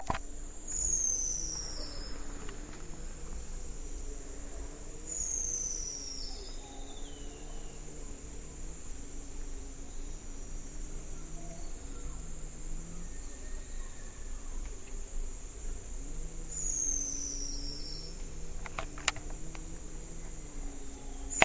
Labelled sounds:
White-whiskered Puffbird (Malacoptila panamensis)
- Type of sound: song
- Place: 8km SE of Maldonado, Esmeraldas, Ecuador
- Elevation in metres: 250
- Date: 2010-07-02 17:02
- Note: quivering call sounds more like D. Bradley's cut from Panama than other Ecuadorian recordings!